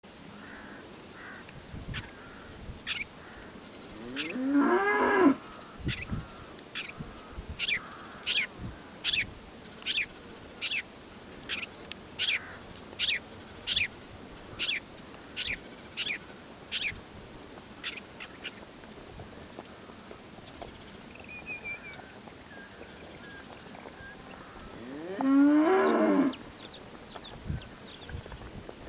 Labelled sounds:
Lesser Grey Shrike (Lanius minor)
- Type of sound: call, song
- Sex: male
- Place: Zhanakorgan District, Kyzylorda Province, Kazakhstan
- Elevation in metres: 240
- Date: 2014-05-02 15:00